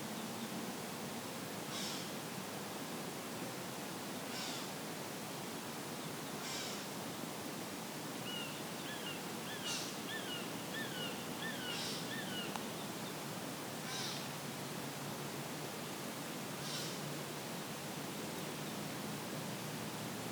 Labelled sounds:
Grey Catbird (Dumetella carolinensis)
- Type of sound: call